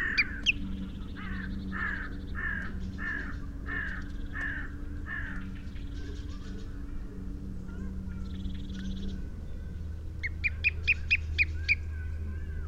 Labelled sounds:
Common Redshank (Tringa totanus)
- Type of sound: call